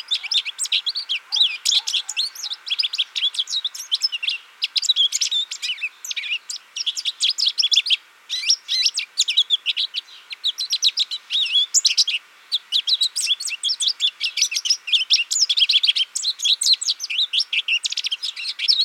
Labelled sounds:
American Goldfinch (Spinus tristis)
- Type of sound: song